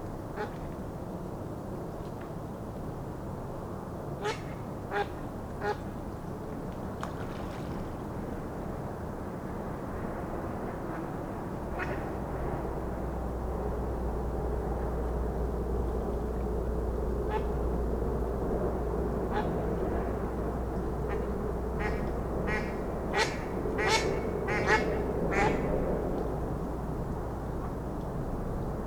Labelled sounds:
Mallard (Anas platyrhynchos)
- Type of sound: autumn call